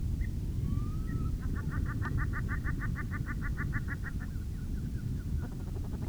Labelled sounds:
Common Shelduck (Tadorna tadorna)
- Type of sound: call
- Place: Oldzeyte, O'lziit, Ovorkhangai, Mongolia
- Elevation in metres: 1700
- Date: 2023-05-28 23:54